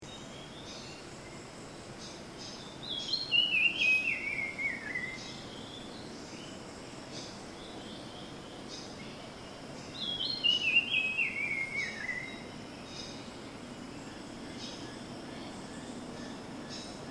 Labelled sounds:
Flame-templed Babbler (Dasycrotapha speciosa)
- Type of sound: song
- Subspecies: speciosa
- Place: Negros; Mt. Canlaon, Philippines
- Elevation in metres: 850
- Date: 2010-04-30
- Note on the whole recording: Previously published on AVoCet as AV10741. Certainty: 100%. ID determined by: not specifically indicated; recordist normally sees birds recorded and indicates if any question; distinctive. GPS: estimate from Google Earth